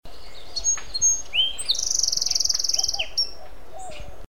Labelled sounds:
Song Sparrow (Melospiza melodia)
- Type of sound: song
- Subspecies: rivularis
- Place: Rio La Purisima above San Isidro, Baja Sur, Mexico
- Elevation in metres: 100
- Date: 2007-03-16 08:00